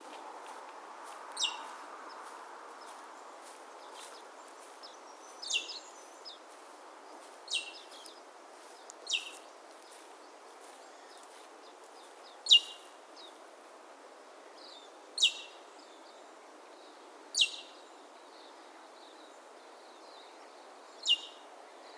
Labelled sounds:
Crescent Honeyeater (Phylidonyris pyrrhopterus)
- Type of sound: call
- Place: Stieglitz, Break O'Day Council, Tasmania, Australia
- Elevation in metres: 30
- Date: 2023-04-22 07:30